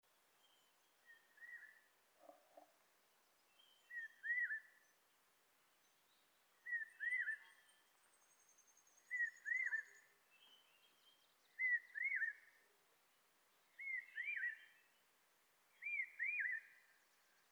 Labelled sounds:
Large Hawk-Cuckoo (Hierococcyx sparverioides)
- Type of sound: song
- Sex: male
- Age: adult
- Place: 太子垭, Hubei Province Shen Nongjia NR, China
- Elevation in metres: 2600
- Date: 2023-05-13 11:33